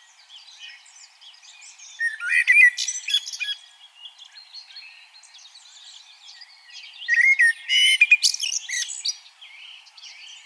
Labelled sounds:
Common Blackbird (Turdus merula)
- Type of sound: song